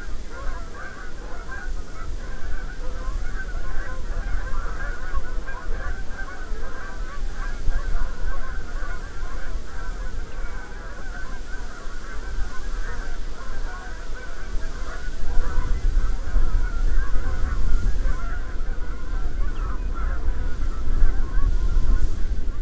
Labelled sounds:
Canada Goose (Branta canadensis)